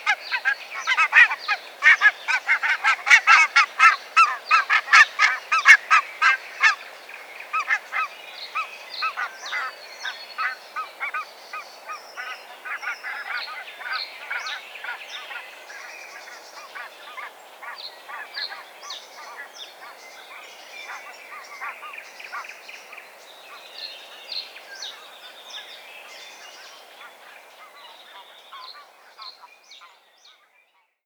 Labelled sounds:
Barnacle Goose (Branta leucopsis)
- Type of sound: call